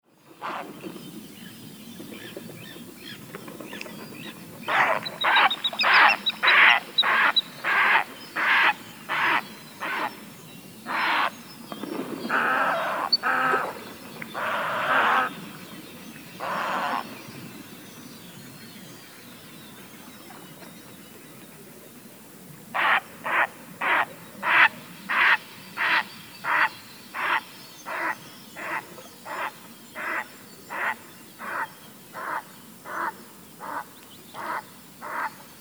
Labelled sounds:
Grey Heron (Ardea cinerea)
- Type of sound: call, flight call
- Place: Bushwillow Estate, Vaalkop Dam Nature Reserve, near Beestekraal, North West, South Africa
- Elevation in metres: 1000
- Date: 2015-12-31 16:30
- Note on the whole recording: A long section of a Grey Heron flying off with deep, rasping calls and also interacting with a Little Egret